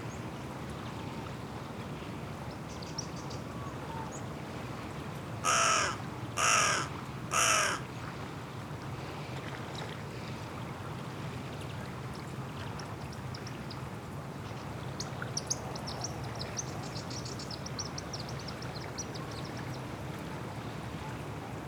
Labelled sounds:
Hooded Crow (Corvus cornix)
- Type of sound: flight call